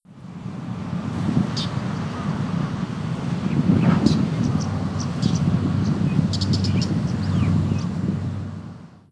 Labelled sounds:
Brown Shrike (Lanius cristatus)
- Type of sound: call
- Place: Tuas South, Singapore
- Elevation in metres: -20
- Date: 2016-01-01 08:30